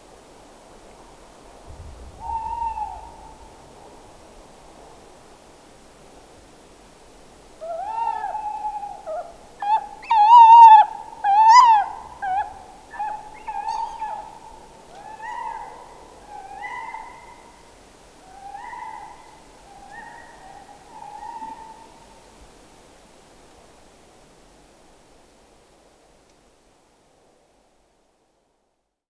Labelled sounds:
Tawny Owl (Strix aluco)